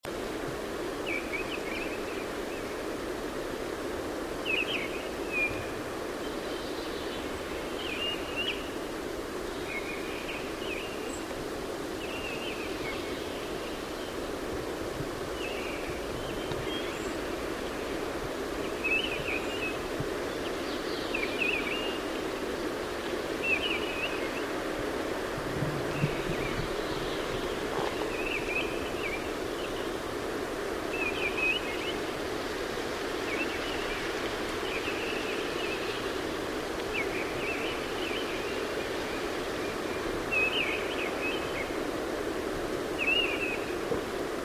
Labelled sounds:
Mistle Thrush (Turdus viscivorus)
- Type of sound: song
- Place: Sarrance, Pyrénées-Atlantiques, Nouvelle-Aquitaine, France
- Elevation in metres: 850
- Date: 2019-02-22 09:00